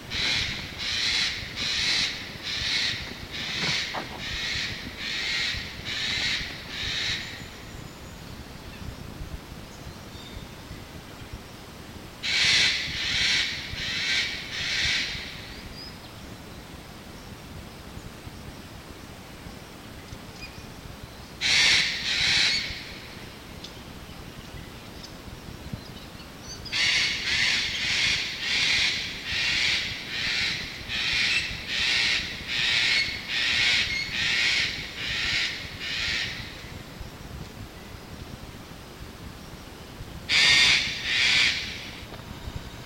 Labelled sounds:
Eclectus Parrot (Eclectus roratus)
- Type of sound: call